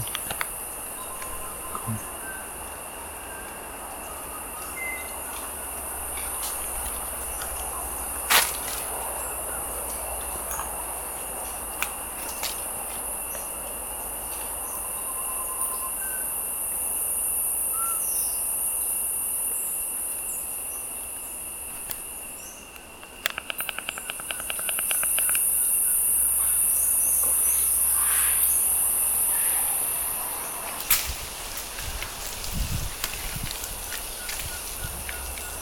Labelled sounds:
Rufous-and-white Wren (Thryophilus rufalbus)
- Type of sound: song
- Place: Carara National Park, Puntarenas Province, Costa Rica
- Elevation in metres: 20
- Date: 2020-03-02 11:30
- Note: Calling bird unseen